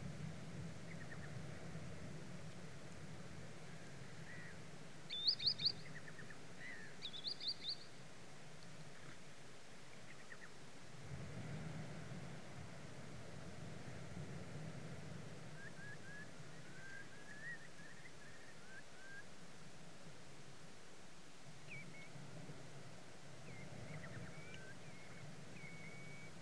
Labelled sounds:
Green Sandpiper (Tringa ochropus)
- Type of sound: nocturnal flight call